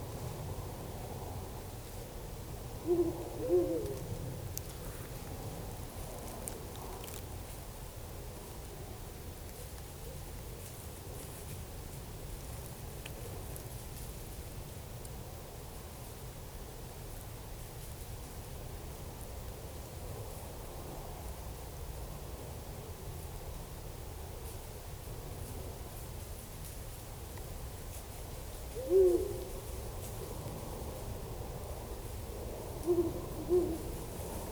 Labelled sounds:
Ural Owl (Strix uralensis)
- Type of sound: song